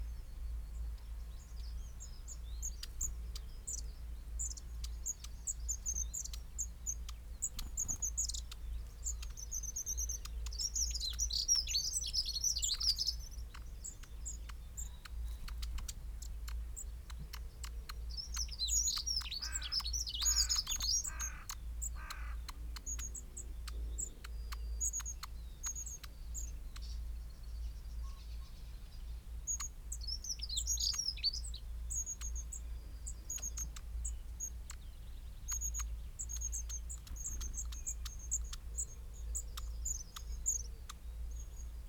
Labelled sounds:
Long-tailed Tit (Aegithalos caudatus)
- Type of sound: call, flight call
- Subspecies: rosaceus
- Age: adult
- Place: Ryedale District (near West Lutton), North Yorkshire, England, United Kingdom
- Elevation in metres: 90
- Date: 2021-04-10 08:35
- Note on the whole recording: Long-tailed tit call ... dpa 4060s clipped to bag to Zoom H5 ... unedited unattended recording ... background noise ... recorded close to nest site